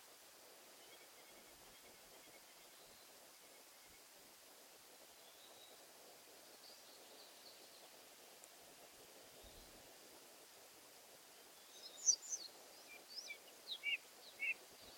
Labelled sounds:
Semicollared Flycatcher (Ficedula semitorquata)
- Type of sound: song